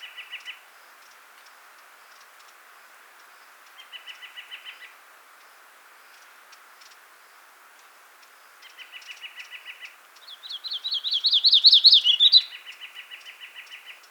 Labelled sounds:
Painted Whitestart (Myioborus pictus)
- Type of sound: song